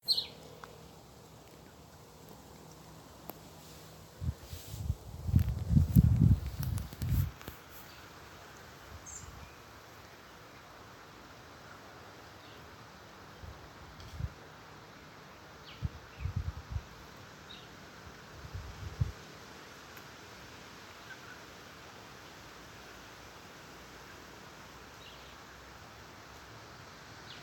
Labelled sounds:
White-gaped Honeyeater (Stomiopera unicolor)
- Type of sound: call
- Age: adult
- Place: Moth Block (Casuarina Coastal Reserve Land Care Group) (near Tiwi), Darwin Municipality, Northern Territory, Australia
- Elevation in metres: 10
- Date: 2021-09-06 07:52
- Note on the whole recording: single-note calls from single bird feeding on flowers of palm tree; calls are soft to begin with, but increase in volume after Red-collared Lorikeets pass by; same call as XC664160 which was also recorded while the bird was feeding on flowers of a palm tree